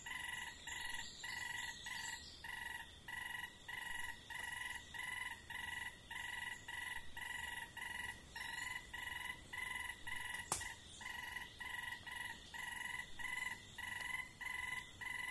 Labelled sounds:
Tatama Tapaculo (Scytalopus alvarezlopezi)
- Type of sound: song